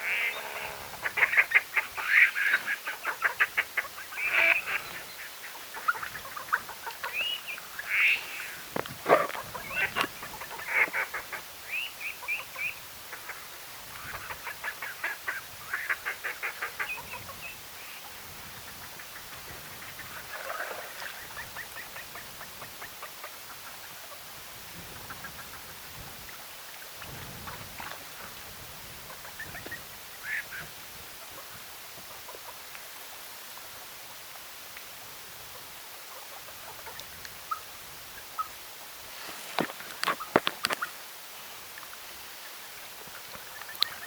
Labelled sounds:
Crested Duck (Lophonetta specularioides)
- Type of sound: call